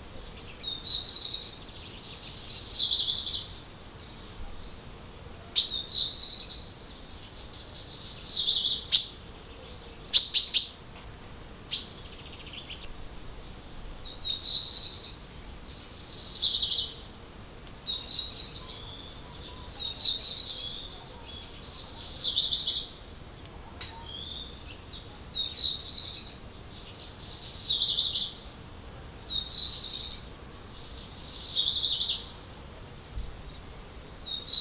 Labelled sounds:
Black Redstart (Phoenicurus ochruros)
- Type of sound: song